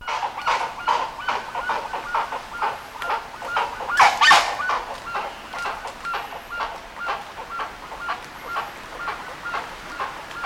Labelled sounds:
Spix's Guan (Penelope jacquacu)
- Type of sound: call
- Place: PNN Tuparro, Cumaribo, Vichada, Colombia
- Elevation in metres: 240
- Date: 2004-06-02